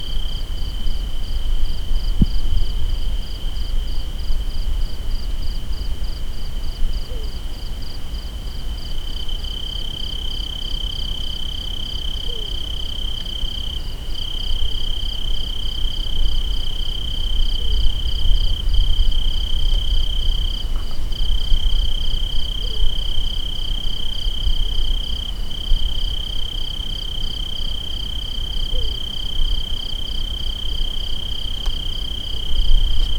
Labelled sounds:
Pharaoh Eagle-Owl (Bubo ascalaphus)
- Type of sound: call
- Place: Aousserd, Morocco
- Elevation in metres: 280
- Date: 2016-01-11 20:30